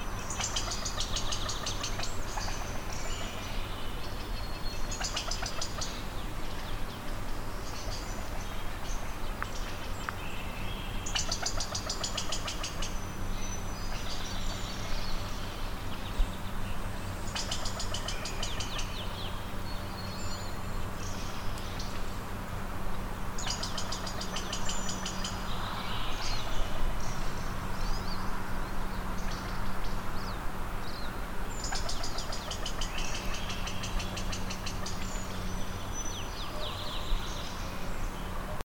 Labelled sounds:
California Quail (Callipepla californica)